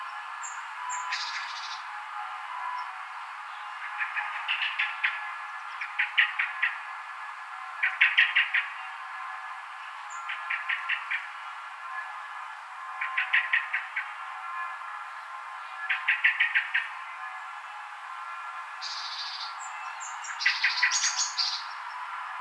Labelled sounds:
Common Blackbird (Turdus merula)
- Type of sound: call
- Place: Augsburg, Vogelmauer 13, Germany
- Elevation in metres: 480
- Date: 2016-01-06 10:00